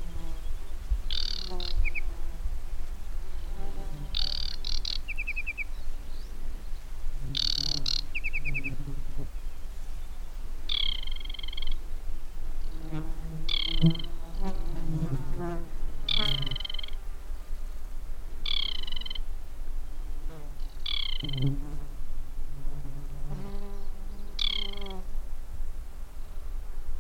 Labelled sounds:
Aquatic Warbler (Acrocephalus paludicola)
- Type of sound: song